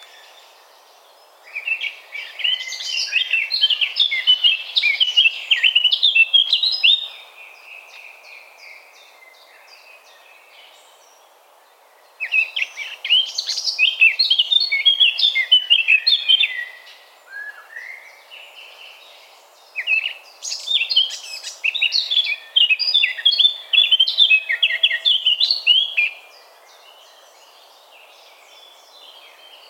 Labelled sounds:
Eurasian Blackcap (Sylvia atricapilla)
- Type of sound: song
- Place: Augsburg, Stadtwald, near Lech km: 49, 6, Germany
- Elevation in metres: 500
- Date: 2014-07-01 07:30
- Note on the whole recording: in mixed forest - same bird as XC184685, XC184683